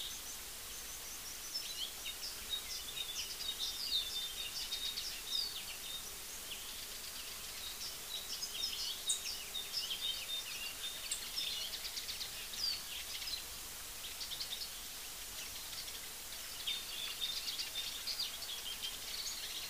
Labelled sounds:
Common Linnet (Linaria cannabina)